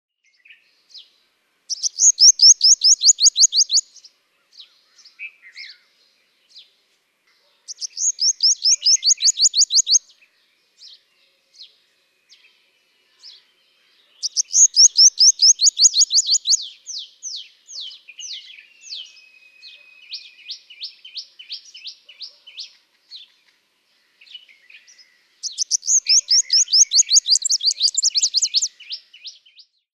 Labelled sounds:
Purple Sunbird (Cinnyris asiaticus)
- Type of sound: song
- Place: Jodhpur, Jodhpur, Rajasthan, India
- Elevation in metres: 220
- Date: 2019-02-24 07:30